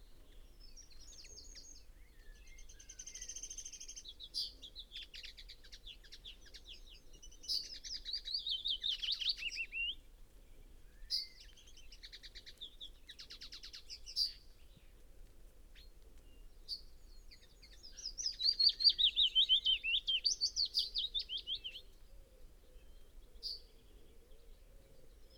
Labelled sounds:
Willow Warbler (Phylloscopus trochilus)
- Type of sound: song